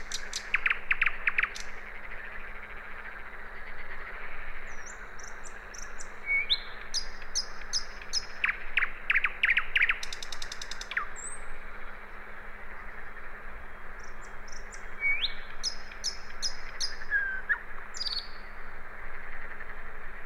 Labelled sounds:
Thrush Nightingale (Luscinia luscinia)
- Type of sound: song